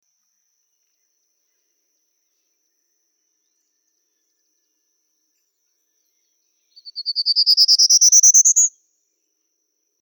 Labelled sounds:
Prairie Warbler (Setophaga discolor)
- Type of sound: song
- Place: Holly Springs, Marshall County, Mississippi, United States
- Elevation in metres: 150
- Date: 2016-06-11 09:00
- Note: Heard singing in top of sweetgum tree on the edge of a early successional prairie. would fly from one edge to the other periodically